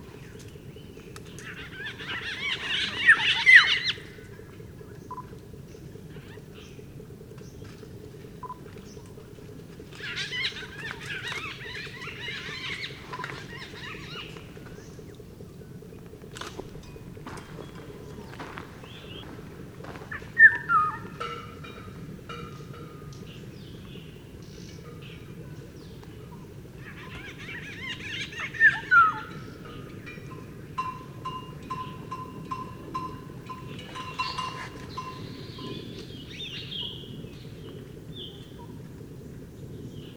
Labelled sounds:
Indochinese Cuckooshrike (Lalage polioptera)
- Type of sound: call